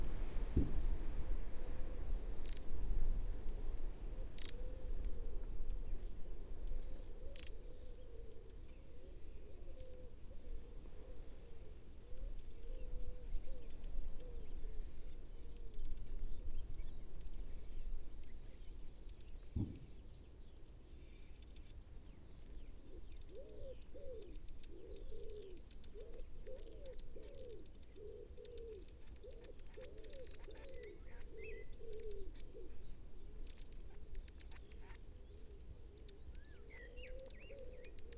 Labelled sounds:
Long-tailed Tit (Aegithalos caudatus)
- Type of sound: call
- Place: Ryedale District (near West Lutton), North Yorkshire, England, United Kingdom
- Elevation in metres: 100
- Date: 2015-05-30 07:12